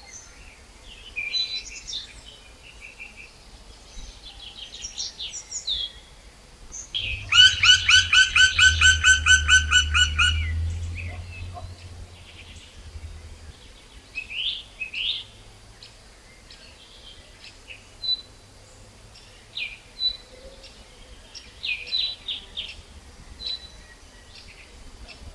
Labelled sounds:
Black Woodpecker (Dryocopus martius)
- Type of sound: song